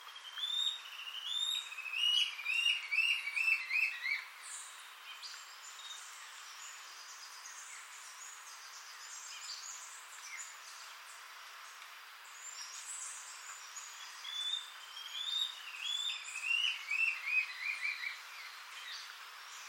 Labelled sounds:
Brown-billed Scythebill (Campylorhamphus pusillus)
- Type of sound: call
- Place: RNA Arrierito Antioqueño, Anorí, Antioquia, Colombia
- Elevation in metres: 1800
- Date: 2017-01-04 06:30